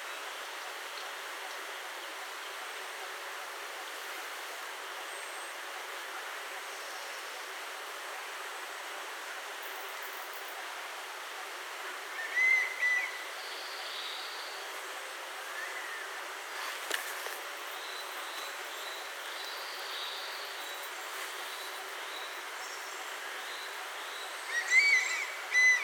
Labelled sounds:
Crested Serpent Eagle (Spilornis cheela)
- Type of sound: call